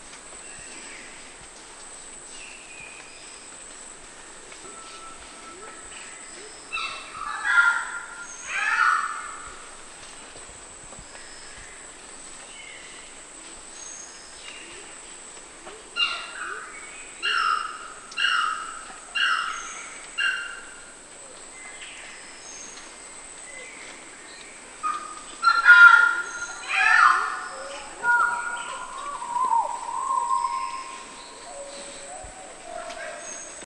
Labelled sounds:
Orange-footed Scrubfowl (Megapodius reinwardt)
- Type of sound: song